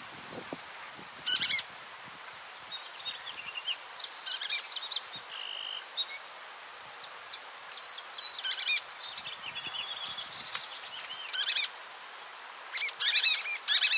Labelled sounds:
Least Tern (Sternula antillarum)